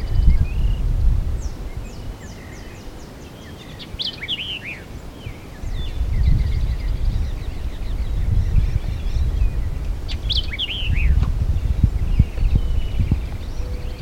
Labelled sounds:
White-eyed Vireo (Vireo griseus)
- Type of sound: song